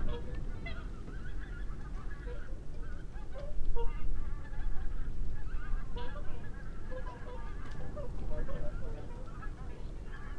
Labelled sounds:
Whooper Swan (Cygnus cygnus)